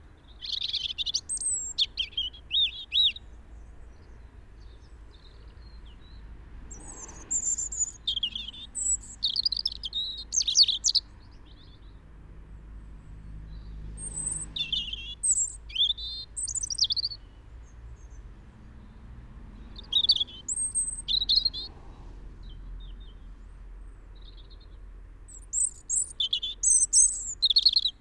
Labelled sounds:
European Robin (Erithacus rubecula)
- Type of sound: song